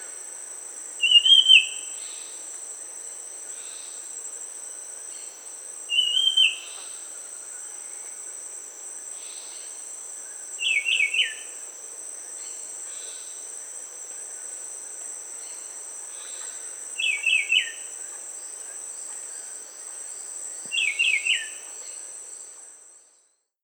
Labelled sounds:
White-breasted Wood Wren (Henicorhina leucosticta)
- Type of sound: song
- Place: Achiote, Colón, Panama
- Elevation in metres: 10
- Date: 2019-02-11 16:30
- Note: same ind. as XC456716